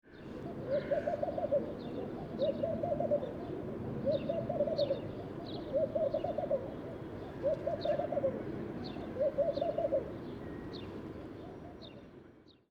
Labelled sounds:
Laughing Dove (Spilopelia senegalensis)
- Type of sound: song
- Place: Shiraz, Fars Province, Iran
- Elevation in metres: 1500
- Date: 2017-04-06 09:55